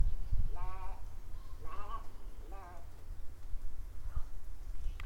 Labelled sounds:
Little Egret (Egretta garzetta)
- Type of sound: begging call
- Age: juvenile, nestling
- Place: Great Britain (near Bournemouth), Dorset, England, United Kingdom
- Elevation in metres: 0
- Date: 2020-07-07 10:00
- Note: Unmodified recording using Tascam DR-05x Juvs in nest making strange begging calls/ contact calls with parents. Habitat: Mixed Woodland bordering the harbour